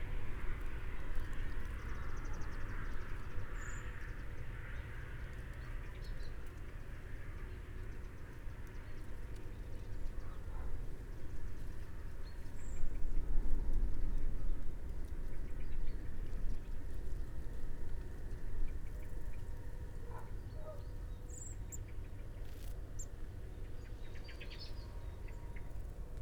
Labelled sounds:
Eurasian Blue Tit (Cyanistes caeruleus)
- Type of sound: call